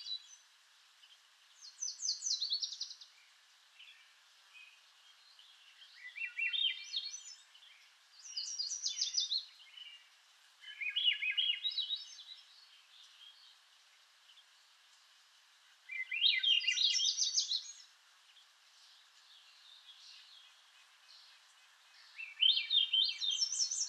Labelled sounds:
Swainson's Thrush (Catharus ustulatus)
- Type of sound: song